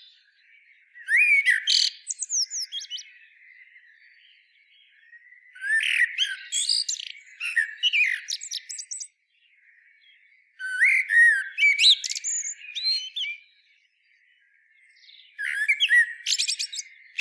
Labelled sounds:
Common Blackbird (Turdus merula)
- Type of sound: song